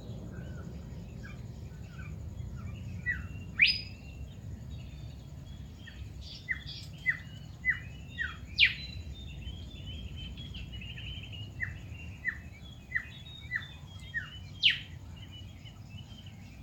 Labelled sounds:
Mangrove Golden Whistler (Pachycephala melanura)
- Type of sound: dawn song